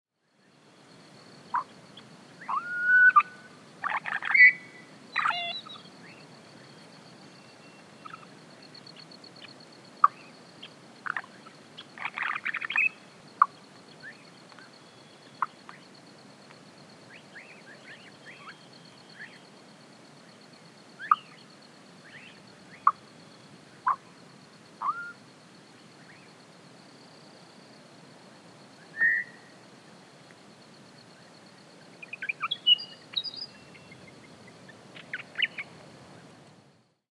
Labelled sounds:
Spiny-cheeked Honeyeater (Acanthagenys rufogularis)
- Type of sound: call, song
- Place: Stud Creek, Sturt National Park, New South Wales, Australia
- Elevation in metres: 120
- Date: 2020-08-28 17:00
- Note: Includes a few soft calls which are similar to the 'hoarse call' of Pallid Cuckoo